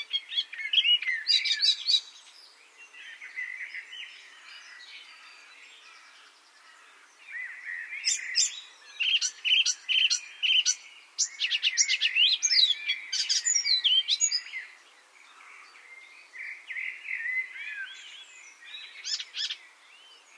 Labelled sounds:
Icterine Warbler (Hippolais icterina)
- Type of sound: song